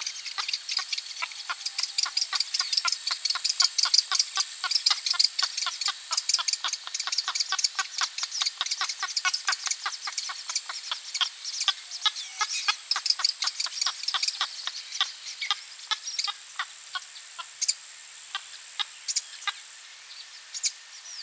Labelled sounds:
Purple Gallinule (Porphyrio martinica)